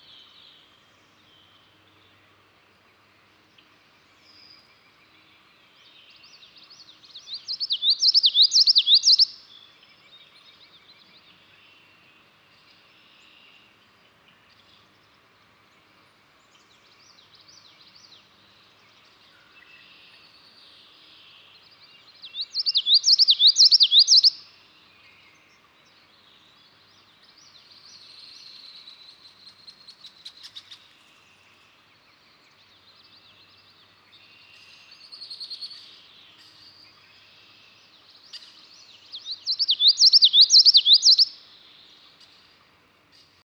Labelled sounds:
Common Yellowthroat (Geothlypis trichas)
- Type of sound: song